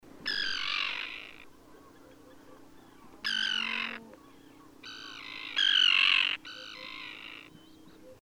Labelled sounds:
Common Tern (Sterna hirundo)
- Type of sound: adverstising
- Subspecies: minussensis
- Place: Telmen Nuur, Mongolia
- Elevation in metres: 2170
- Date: 2013-05-26 05:58